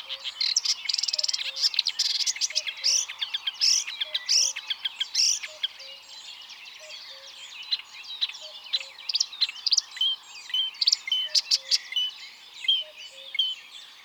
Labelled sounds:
Marsh Warbler (Acrocephalus palustris)